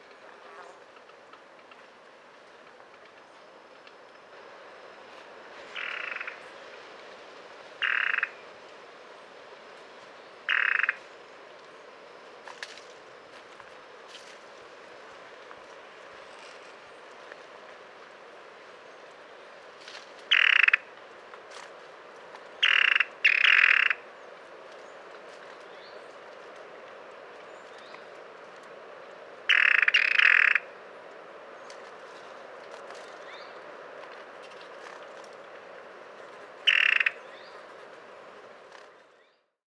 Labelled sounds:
Ochre-faced Tody-Flycatcher (Poecilotriccus plumbeiceps)
- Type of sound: call